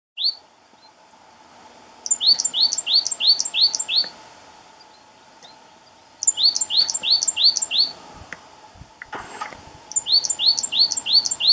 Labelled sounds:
Coal Tit (Periparus ater)
- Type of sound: song
- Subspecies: cypriotes
- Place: Troodos, Limassol, Cyprus
- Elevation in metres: 1700
- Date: 2015-03-22 10:30